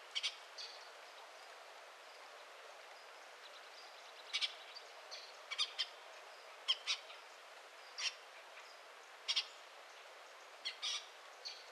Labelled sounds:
Hooded Oriole (Icterus cucullatus)
- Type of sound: call